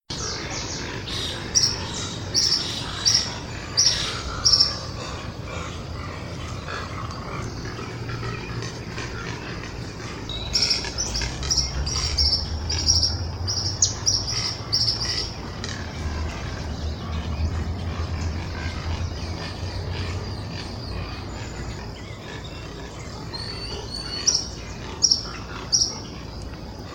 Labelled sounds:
Common Tody-Flycatcher (Todirostrum cinereum)
- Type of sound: song
- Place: Costa del Este, near Panama City, Panama
- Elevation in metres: 0
- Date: 2020-05-19 07:13